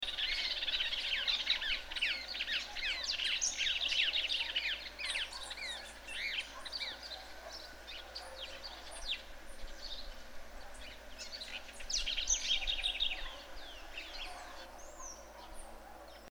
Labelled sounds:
Suiriri Flycatcher (Suiriri suiriri)
- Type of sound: song
- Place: Brotas, São Paulo, Brazil
- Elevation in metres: 650
- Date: 2020-05-22 08:30